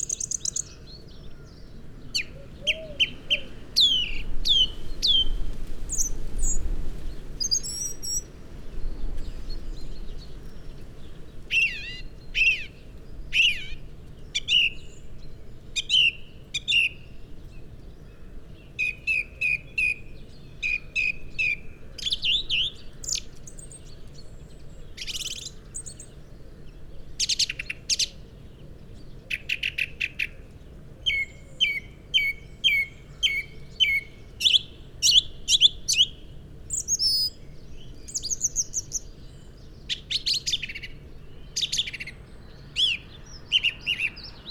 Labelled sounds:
Song Thrush (Turdus philomelos)
- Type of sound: song